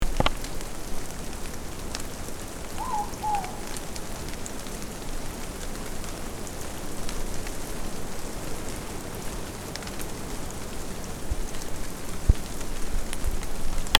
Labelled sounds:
Morepork (Ninox novaeseelandiae)
- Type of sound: song
- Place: Bullock Creek Road, Paparoa National Park, Buller District, West Coast, New Zealand
- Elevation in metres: 90
- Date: 2014-11-25 21:30